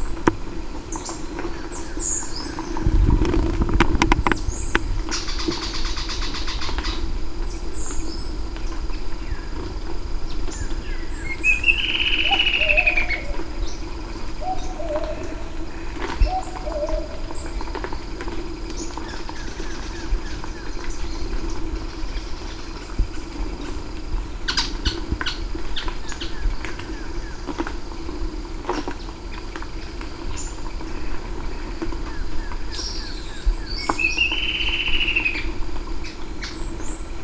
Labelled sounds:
'Inambari-Tambopata' Antwren (Herpsilochmus sp)
- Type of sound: song